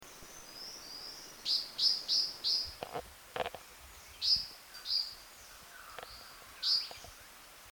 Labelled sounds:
Grey-headed Bulbul (Brachypodius priocephalus)
- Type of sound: call
- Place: Molem National Park, Goa, India
- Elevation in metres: 70
- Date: 2010-01-11 10:00